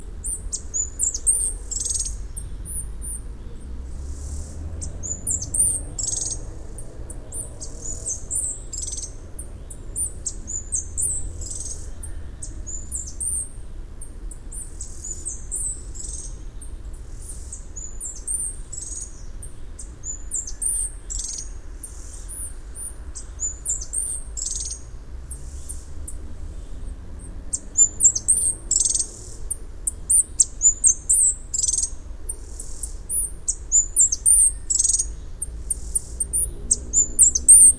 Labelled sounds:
Green-striped Brushfinch (Arremon virenticeps)
- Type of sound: song
- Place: Mex DF entrance Desierto de los Leones, Mexico
- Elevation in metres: 2900
- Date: 2014-04-18 09:00
- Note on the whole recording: song known